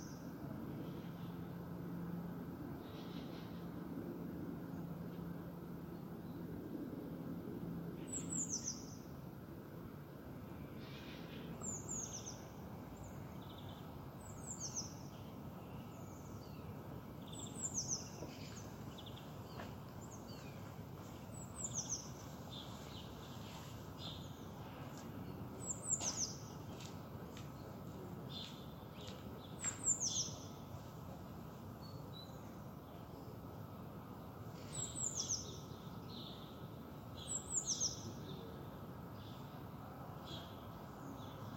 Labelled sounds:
Eurasian Blue Tit (Cyanistes caeruleus)
- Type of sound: song